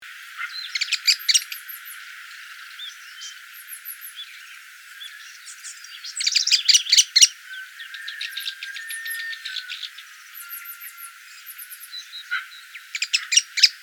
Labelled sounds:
Necklaced Spinetail (Synallaxis stictothorax)
- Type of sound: song
- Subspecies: stictothorax
- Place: Ayampe, Manabi, Ecuador
- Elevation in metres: 30
- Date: 2008-01-15 15:00